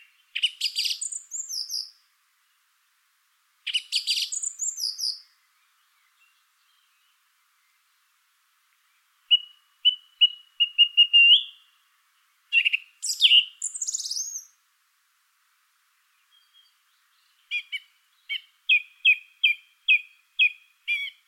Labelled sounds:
Song Thrush (Turdus philomelos)
- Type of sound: song